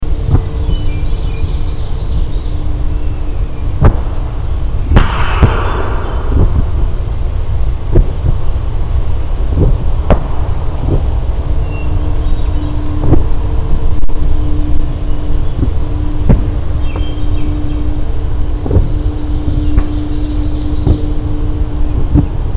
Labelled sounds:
Ovenbird (Seiurus aurocapilla)
- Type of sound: call
- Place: Wood Buffalo (near Fort McMurray), Division No. 16, Alberta, Canada
- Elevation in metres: 260
- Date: 2013-06-11 22:00